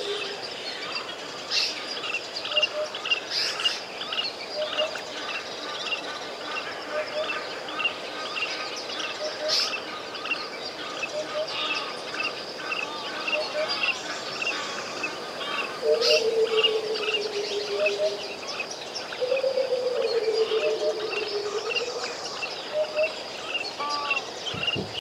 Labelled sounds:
Burchell's Coucal (Centropus burchellii)
- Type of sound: song